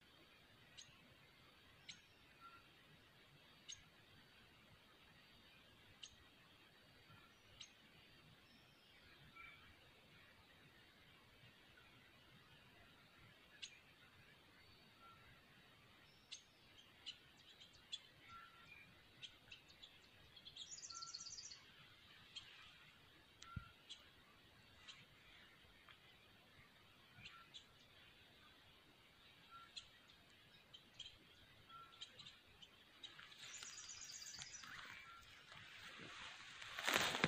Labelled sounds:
Usambara Double-collared Sunbird (Cinnyris usambaricus)
- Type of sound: call
- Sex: male
- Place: Magamba, west usambara, Tanzania
- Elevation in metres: 1700
- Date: 2022-09-22 8:16